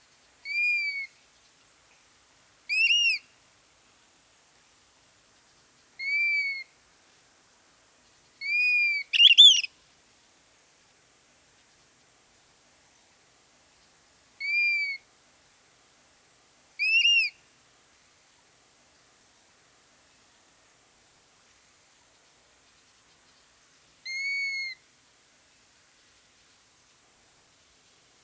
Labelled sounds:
Dusky-capped Flycatcher (Myiarchus tuberculifer)
- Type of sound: song